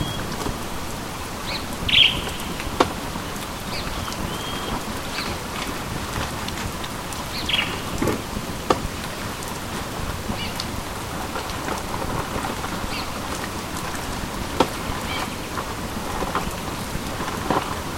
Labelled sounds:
Orange-cheeked Honeyeater (Oreornis chrysogenys)
- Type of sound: call